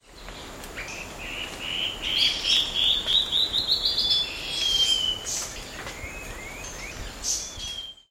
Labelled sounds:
Dusky-throated Antshrike (Thamnomanes ardesiacus)
- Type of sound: call, song
- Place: Rio Grande forest reserve, Bolívar, Venezuela
- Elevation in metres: 160
- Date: 2014-02-01 00:00